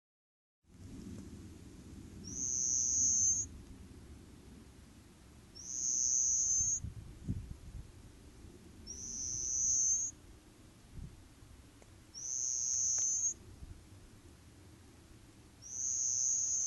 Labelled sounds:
Pale Rockfinch (Carpospiza brachydactyla)
- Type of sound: song
- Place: Ramat Negev Regional Council, Southern District, Israel
- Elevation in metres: 550
- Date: 2013-03-13 09:30
- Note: Normal song